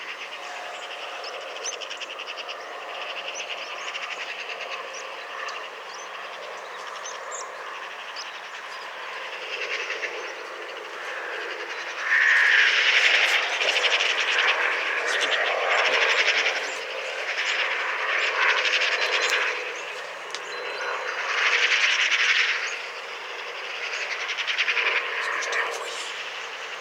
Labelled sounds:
Eurasian Magpie (Pica pica)